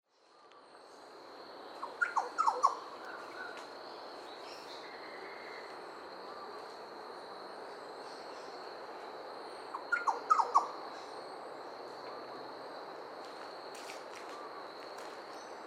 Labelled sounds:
Green Oriole (Oriolus flavocinctus)
- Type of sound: call, song
- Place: Cairns, Queensland, Australia
- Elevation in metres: 0
- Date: 2015-08-11 06:30